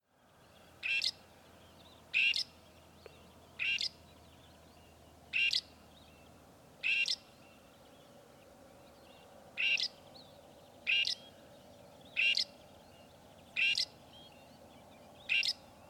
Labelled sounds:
Great Grey Shrike (Lanius excubitor)
- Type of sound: song
- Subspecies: algeriensis
- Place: Tafingoult, Souss Valley, Morocco
- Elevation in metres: 650
- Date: 2014-03-02 07:13
- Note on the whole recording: same bird as XC168836, singing in Argan Tree steppe; slight reduction of street noise